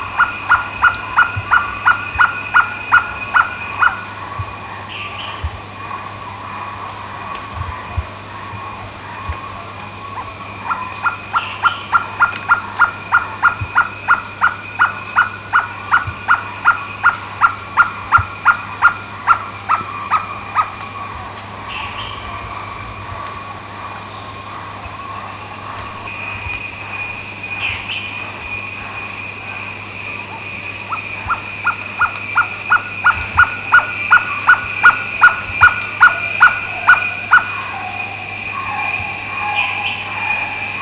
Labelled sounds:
Amazonian Trogon (Trogon ramonianus)
- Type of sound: call